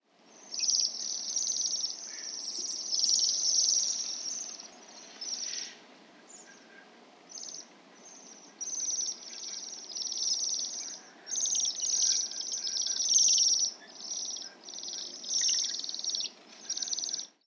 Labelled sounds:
Bohemian Waxwing (Bombycilla garrulus)
- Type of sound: call
- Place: Baggböle, Umeå, Västerbottens län, Sweden
- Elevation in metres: 10
- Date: 2021-12-09 09:00